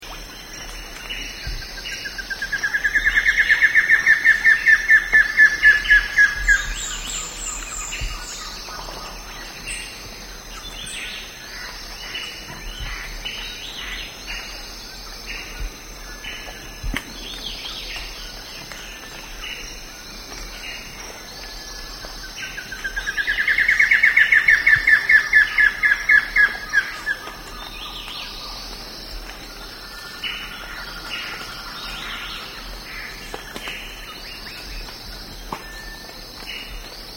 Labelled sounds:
Buff-throated Woodcreeper (Xiphorhynchus guttatus)
- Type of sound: song
- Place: Antofagasta, Riberalta, Beni, Bolivia
- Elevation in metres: 135
- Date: 1995-06-16 6:30
- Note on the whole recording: Along the river beyond the village